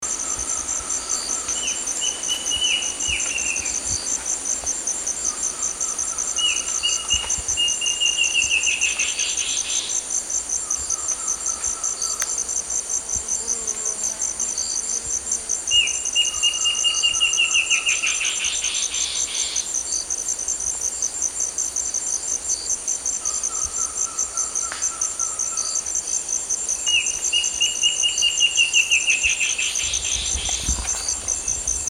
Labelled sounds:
Manicore Warbling Antbird (Hypocnemis rondoni)
- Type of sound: song
- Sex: male
- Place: Humaitá, Amazonas, Brazil
- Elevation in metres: 90
- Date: 2018-08-13 15:30